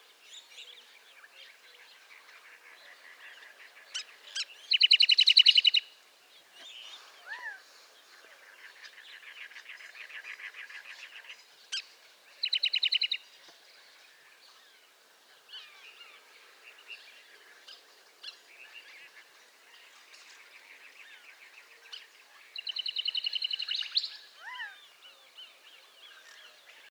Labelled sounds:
Canyon Towhee (Melozone fusca)
- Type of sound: song